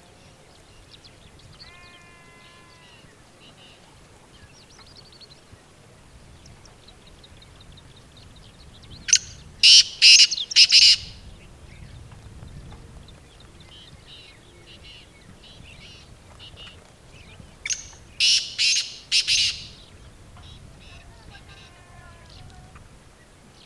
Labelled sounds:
Black Francolin (Francolinus francolinus)
- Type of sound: song